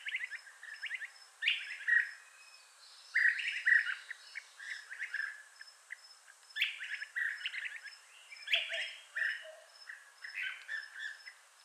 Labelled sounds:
Brown-crested Flycatcher (Myiarchus tyrannulus)